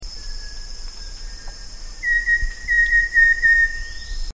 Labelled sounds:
Banded Yellow Robin (Gennaeodryas placens)
- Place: FakFak Mountains, Papua, Indonesia
- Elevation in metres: 900
- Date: 2009-06-25